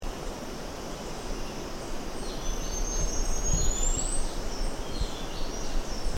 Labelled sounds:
Masked Fruiteater (Pipreola pulchra)
- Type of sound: call
- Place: Aguas Calientes, Cuzco, Peru
- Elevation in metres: 2040
- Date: 2011-11-17 10:39